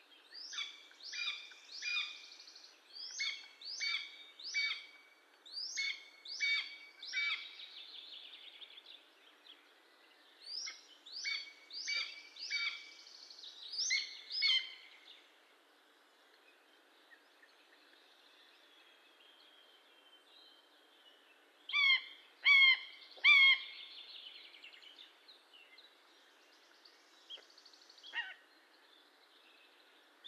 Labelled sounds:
Common Buzzard (Buteo buteo)
- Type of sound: call